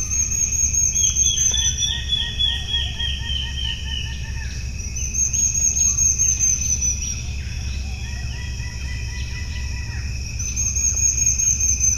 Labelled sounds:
Rio Madeira Stipplethroat (Epinecrophylla amazonica)
- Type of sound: song